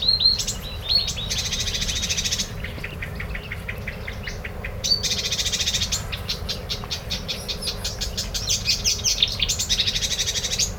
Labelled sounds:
Marsh Warbler (Acrocephalus palustris)
- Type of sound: song